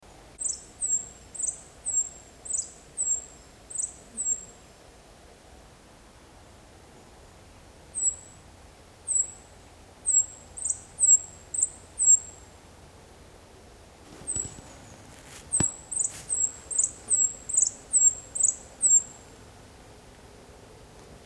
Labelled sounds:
Eurasian Treecreeper (Certhia familiaris)
- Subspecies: macrodactyla
- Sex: male
- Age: adult
- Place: Arrondissement de Rennes (near Saint-Aubin-du-Cormier), Ille-et-Vilaine, Brittany, France
- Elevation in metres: 110
- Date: 2022-01-18 15:00
- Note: Observation of a singing male during 1 hour continuously. The opportunity to hear very specific calls perhaps not documented (cf. recordings) with particular patterns of calls. The male singer remains very stingy in song but emitting very many vibrating calls, often isolated but sometimes rhythmic and powerful. The singer will emit just 4 complete stanzas in 40 minutes. However, the individual remains sometimes completely frozen along the trunks by emitting several special calls. All these calls belong to the Eurasian Threecreeper because the bird also sang AFTER these strange patterns. Recordings in the form of a "compilation": rhythm and spacing of patterns not respected